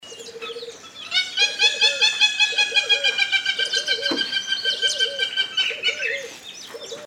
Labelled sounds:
Hamerkop (Scopus umbretta)
- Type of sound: call
- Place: Dunga, Kisumu, Kenya
- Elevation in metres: 1150
- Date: 2017-12-03 07:30